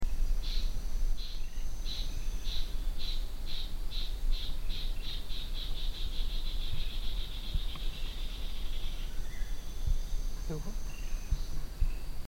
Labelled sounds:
White-breasted Tapaculo (Eleoscytalopus indigoticus)
- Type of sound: call
- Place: Gleba maior Reserva Biológica Estadual do Sassafrás, Doutor Pedrinho, Santa Catarina, Brazil
- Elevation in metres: 920
- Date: 2008-08-15